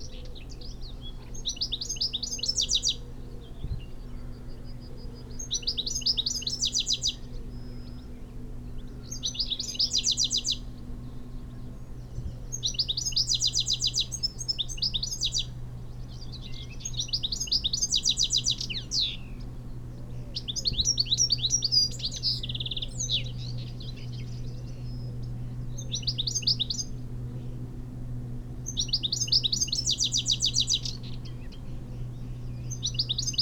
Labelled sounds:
European Goldfinch (Carduelis carduelis)